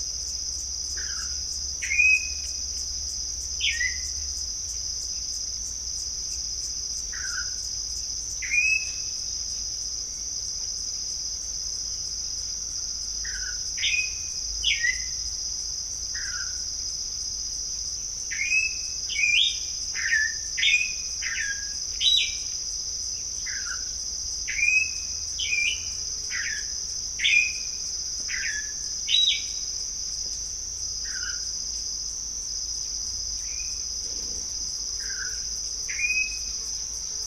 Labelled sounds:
Campo Troupial (Icterus jamacaii)
- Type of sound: song